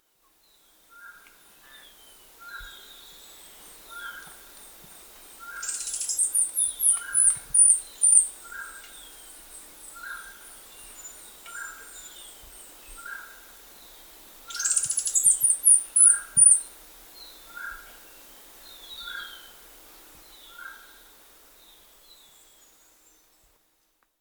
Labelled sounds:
Speckled Hummingbird (Adelomyia melanogenys)
- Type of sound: song
- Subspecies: melanogenys
- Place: Finca Buenos Aires, Vereda Los Alpes, Recetor, Casanare, Colombia
- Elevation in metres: 2050
- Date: 2015-04-11 06:55